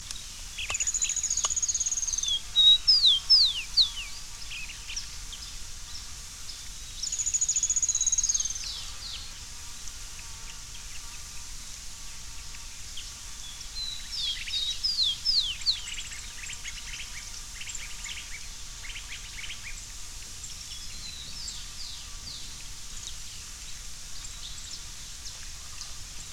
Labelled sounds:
Spotted Piculet (Picumnus pygmaeus)
- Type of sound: song
- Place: Canudos, Bahia, Brazil
- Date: 2004-01-26 06:45
- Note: ID certainty 100%. (Archiv. tape 302 side A track 4 seq. A)